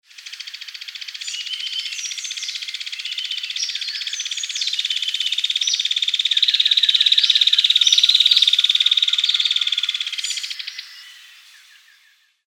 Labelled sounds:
Olivaceous Woodcreeper (Sittasomus griseicapillus)
- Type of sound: song
- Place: Estancia Golondrina, Caaguazu, Paraguay
- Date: 2000-10-07